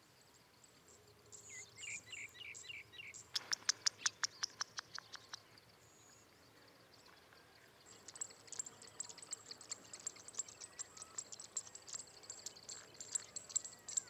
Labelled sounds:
Madagascar Cisticola (Cisticola cherina)
- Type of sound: song